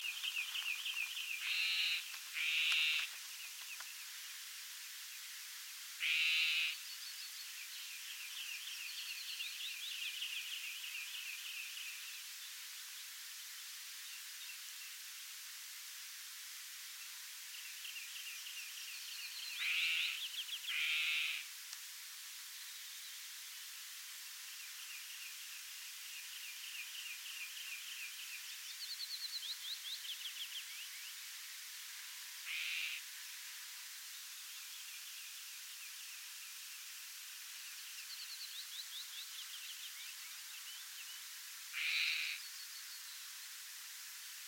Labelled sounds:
Great Grey Shrike (Lanius excubitor)
- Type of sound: alarm call, call
- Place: Kautokeino, Finnmark, Norway
- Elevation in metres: 320
- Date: 2015-06-13 12:00
- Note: Birds in breeding habitat, birch forest/shrub